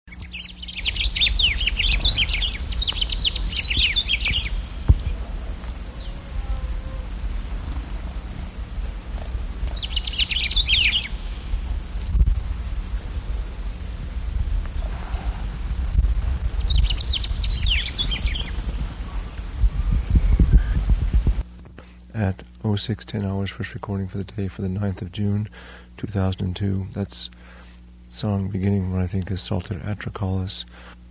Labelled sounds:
Black-throated Saltator (Saltatricula atricollis)
- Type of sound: song
- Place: Agua Fria Road, Chapada dos Guimaraes, MT, Brazil
- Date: 2002-06-09 6:10